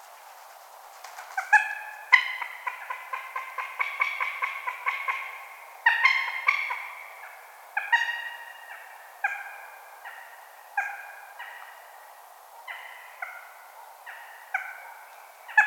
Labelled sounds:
Northern Goshawk (Accipiter gentilis)